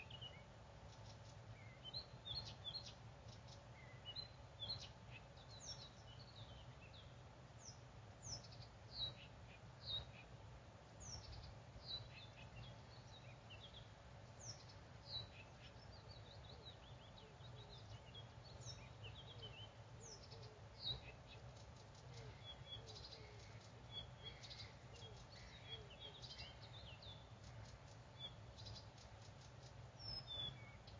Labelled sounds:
Blyth's Reed Warbler (Acrocephalus dumetorum)
- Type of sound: song